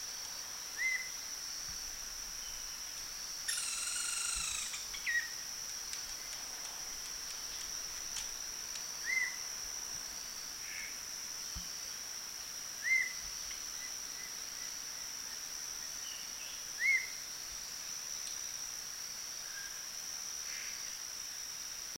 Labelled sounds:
Large-headed Flatbill (Ramphotrigon megacephalum)
- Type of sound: song